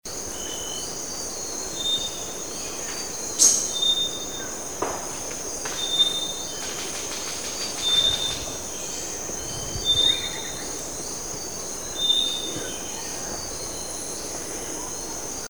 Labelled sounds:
Stripe-throated Wren (Cantorchilus leucopogon)
- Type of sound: song
- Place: Esmeraldas: Tesoro Escondido, Ecuador
- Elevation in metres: 240
- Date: 2021-02-17 08:57